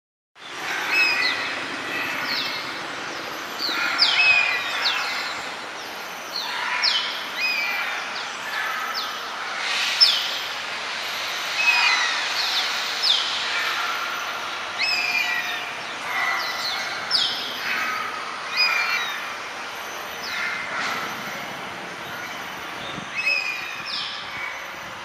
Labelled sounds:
Crested Honey Buzzard (Pernis ptilorhynchus)
- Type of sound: flight call
- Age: juvenile
- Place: Singapore
- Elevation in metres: 20
- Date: 2022-02-11 11:30